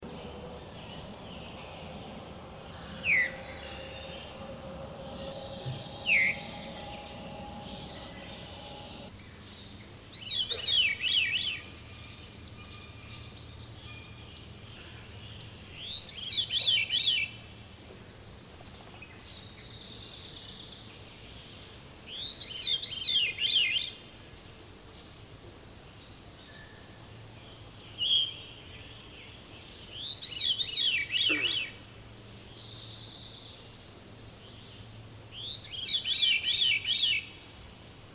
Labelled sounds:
Veery (Catharus fuscescens)
- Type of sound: call, song
- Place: Watts Flats WMA, Town of Harmony (near Panama), Chautauqua County, New York, United States
- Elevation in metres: 440
- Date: 2016-05-22 07:10
- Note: No boost or interval shortening used